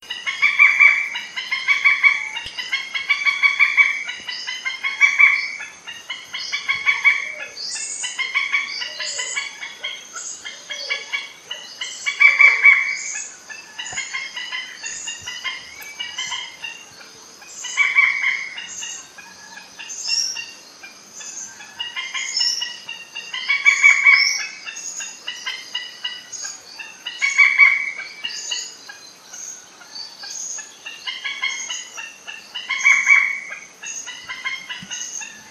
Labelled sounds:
Grey-cowled Wood Rail (Aramides cajaneus)
- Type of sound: alarm call
- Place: Silvânia, Goiás, Floresta Nacional de Silvânia., Brazil
- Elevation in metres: 950
- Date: 2019-02-02 9:03